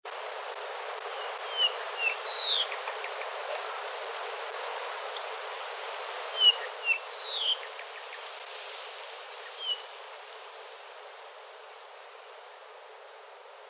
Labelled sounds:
Apapane (Himatione sanguinea)
- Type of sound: song
- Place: Koke'e area, Kaua'i, Hawaii, United States
- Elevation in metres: 1250
- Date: 2007-03-21 11:45
- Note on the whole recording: Natural song from canopy of open forest